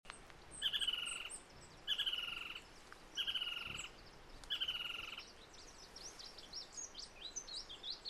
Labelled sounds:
Tschudi's Tapaculo (Scytalopus acutirostris)
- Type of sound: rattle call
- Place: Bosque Unchog, Huanuco, Peru
- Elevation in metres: 3600
- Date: 2016-08-08 08:30